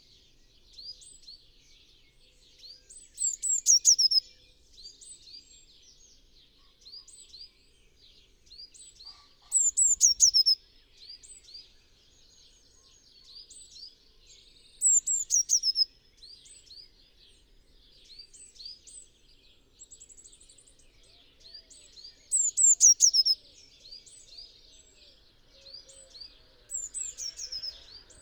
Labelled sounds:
Eurasian Blue Tit (Cyanistes caeruleus)